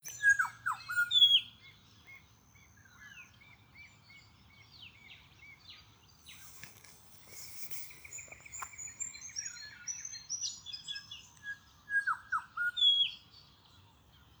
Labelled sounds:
Grey Shrikethrush (Colluricincla harmonica)
- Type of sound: song
- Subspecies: harmonica
- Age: adult
- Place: Aspley, Brisbane City, Queensland, Australia
- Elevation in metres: 30
- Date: 2019-10-20 07:05